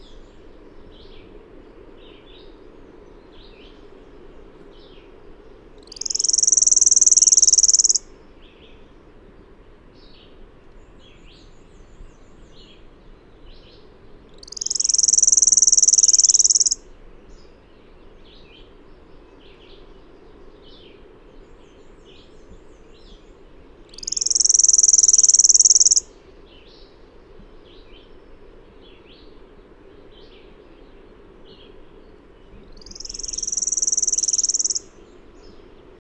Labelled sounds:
Worm-eating Warbler (Helmitheros vermivorum)
- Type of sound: song